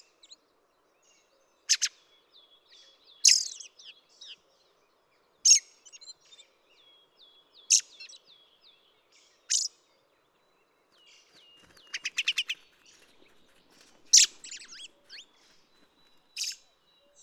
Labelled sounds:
Red-throated Thrush (Turdus ruficollis)
- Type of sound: song